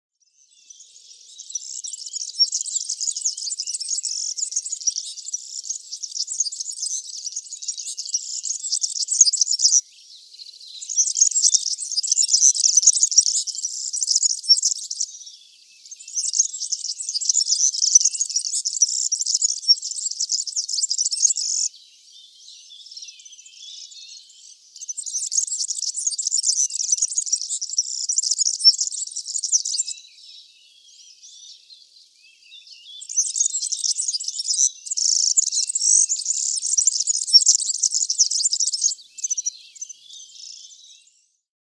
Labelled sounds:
European Serin (Serinus serinus)
- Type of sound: song
- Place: Le Chaffaut-Saint-Jurson, Alpes-de-Haute-Provence, Provence-Alpes-Côte d'Azur, France
- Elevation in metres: 550
- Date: 2011-05-16